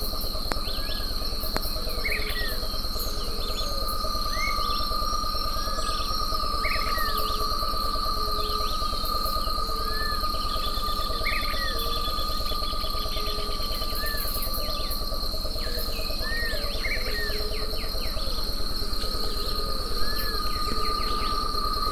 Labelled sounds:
Swainson's Flycatcher (Myiarchus swainsoni)
- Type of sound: dawn song